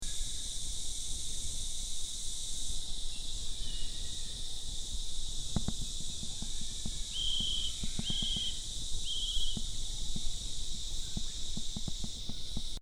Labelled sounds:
Brush Cuckoo (Cacomantis variolosus)
- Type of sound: call
- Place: Booyong, New South Wales, Australia
- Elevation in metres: 40
- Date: 2012-12-23 08:00
- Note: Referee's whistle call at 0:07 second mark. Recorded at Booyong Flora Reserve - a small remnant lowland rainforest patch - in northern New South Wales, Australia